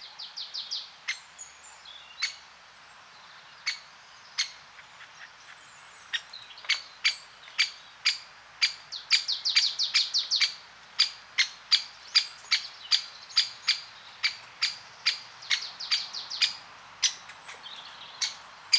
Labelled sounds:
Great Spotted Woodpecker (Dendrocopos major)
- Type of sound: call